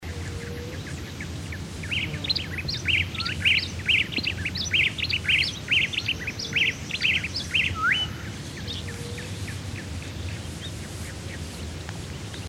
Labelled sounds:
Superciliated Wren (Cantorchilus superciliaris)
- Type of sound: song
- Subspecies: superciliaris
- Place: Guayas: 3 km E Pacoa Beach, Ecuador
- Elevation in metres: 10
- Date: 2003-02-16 07:00